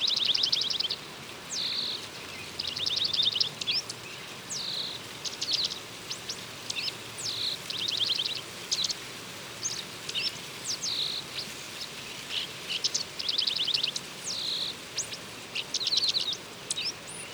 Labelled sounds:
Dark-eyed Junco (Junco hyemalis)